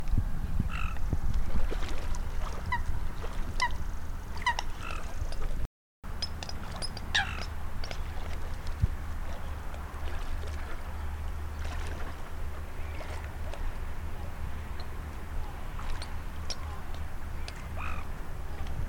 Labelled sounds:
Ferruginous Duck (Aythya nyroca)
- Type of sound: call
- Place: Konstanz (near Moos), Freiburg, Baden-Württemberg, Germany
- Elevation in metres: 400
- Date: 2019-11-10 08:13